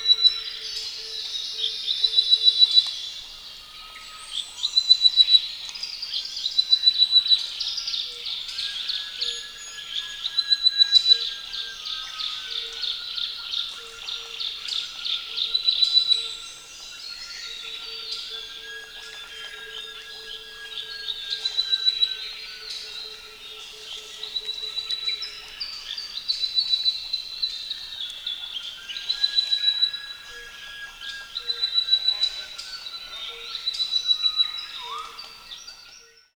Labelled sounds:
Ituri Batis (Batis ituriensis)
- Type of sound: song